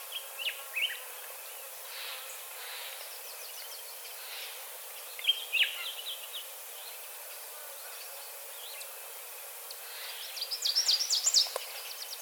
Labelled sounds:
Black-headed Grosbeak (Pheucticus melanocephalus)
- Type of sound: song